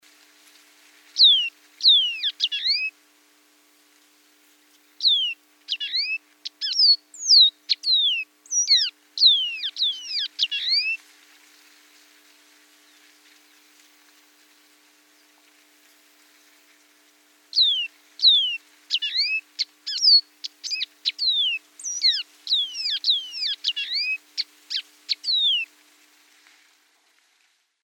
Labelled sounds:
Bahia Seedeater (Sporophila nigrorufa)
- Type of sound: song
- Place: Vila Bela da Santíssima Trindade, MG. Fazenda Boa Esperança, Brazil
- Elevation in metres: 200
- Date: 2003-03-23 9:30